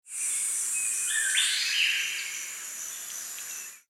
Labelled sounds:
Rufous Piha (Lipaugus unirufus)
- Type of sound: call
- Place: Esquinas lodge, Piedras Blancas NP, Puntarenas, Costa Rica
- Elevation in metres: 100
- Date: 2010-03-20 09:50